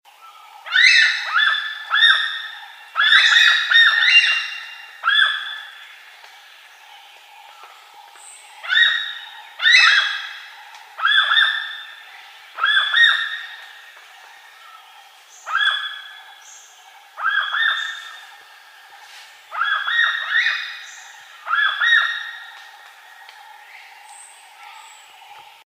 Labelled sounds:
Austen's Brown Hornbill (Anorrhinus austeni)
- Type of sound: call
- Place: Cuc Phuong National Park, Vietnam
- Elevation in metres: 500
- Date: 2010-03-18